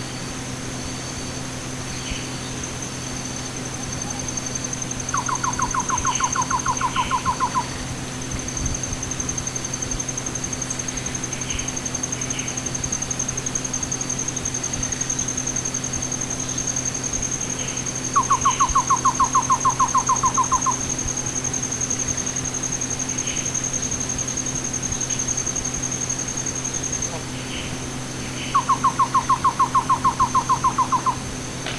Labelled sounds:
Cocha Antshrike (Thamnophilus praecox)
- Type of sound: song